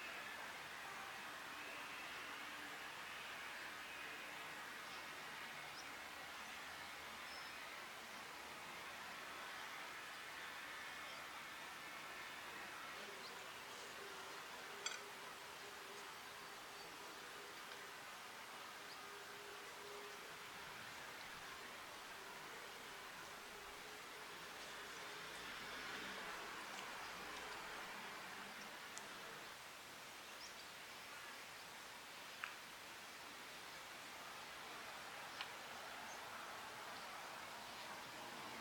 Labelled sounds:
Meadow Pipit (Anthus pratensis)